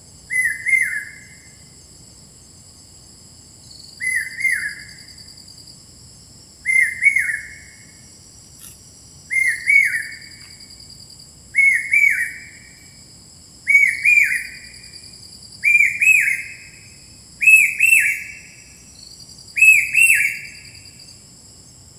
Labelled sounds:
Common Hawk-Cuckoo (Hierococcyx varius)
- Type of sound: call